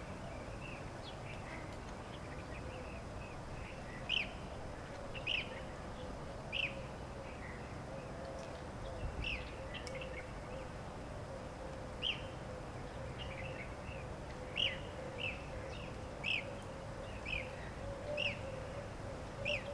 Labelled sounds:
Blue-cheeked Bee-eater (Merops persicus)
- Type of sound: call